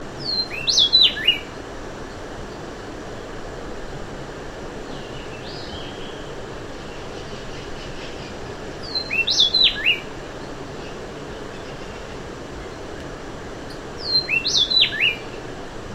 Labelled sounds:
Spot-breasted Wren (Pheugopedius maculipectus)
- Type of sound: song, river in background
- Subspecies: canobrunneus
- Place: Mecayapan, Mecayapan, Veracruz, Mexico
- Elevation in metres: 320
- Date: 2017-06-26 19:00